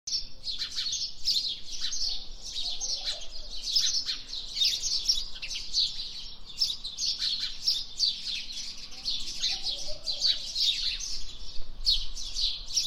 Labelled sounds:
House Sparrow (Passer domesticus)
- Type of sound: call, song
- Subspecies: niloticus
- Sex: female, male
- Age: adult
- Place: Al Bairat (near Madinat Habu), Luxor, Luxor Governorate, Egypt
- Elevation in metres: 80
- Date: 2020-02-09 07:22